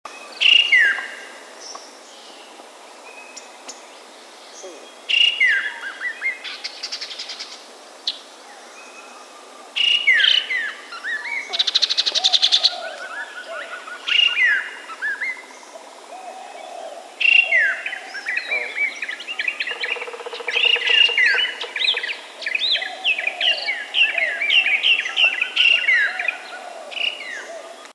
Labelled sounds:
Chestnut-capped Babbler (Timalia pileata)
- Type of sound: song
- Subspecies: dictator
- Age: adult
- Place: Yok Don National Park, Đắk Lắk, Vietnam
- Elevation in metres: 190
- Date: 2023-03-15 07:00
- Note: Same as XC798634